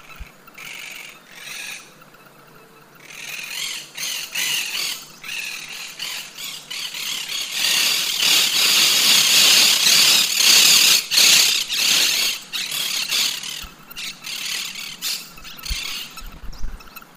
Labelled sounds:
Monk Parakeet (Myiopsitta monachus)
- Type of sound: call